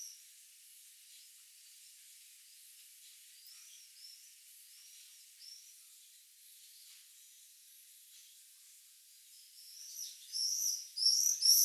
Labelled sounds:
Common Swift (Apus apus)
- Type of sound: song